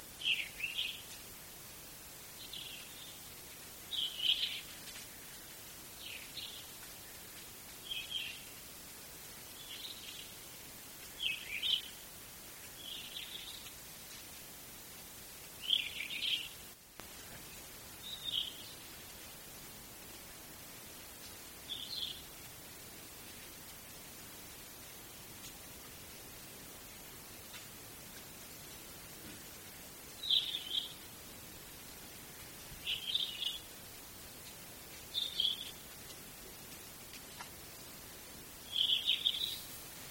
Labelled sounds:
Yellow-rumped Flycatcher (Ficedula zanthopygia)
- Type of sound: song
- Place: Way Kambas NP, Lampung, Sumatra, Indonesia
- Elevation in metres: 30
- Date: 2015-03-06 09:30